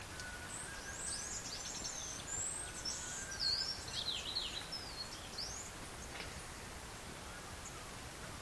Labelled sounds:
Yellow-breasted Brushfinch (Atlapetes latinuchus)
- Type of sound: song
- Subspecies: yariguierum
- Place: Soatá, Alto Onzaga, Santander, Colombia
- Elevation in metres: 2500
- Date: 2005-10-04 6:24